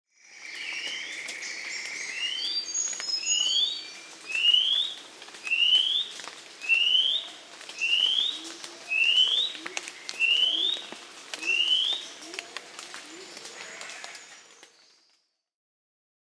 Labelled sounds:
Spectacled Monarch (Symposiachrus trivirgatus)
- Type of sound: song
- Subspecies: melanorrhous
- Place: Tully Falls National Park, Queensland, Australia
- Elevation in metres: 900
- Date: 2020-01-20 09:00